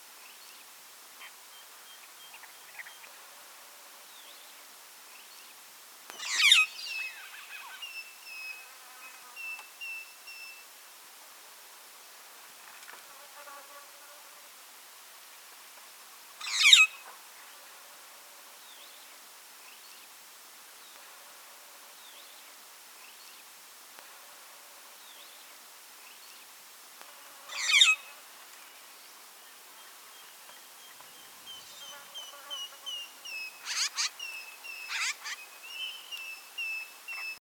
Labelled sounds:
White-headed Buffalo Weaver (Dinemellia dinemelli)
- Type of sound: call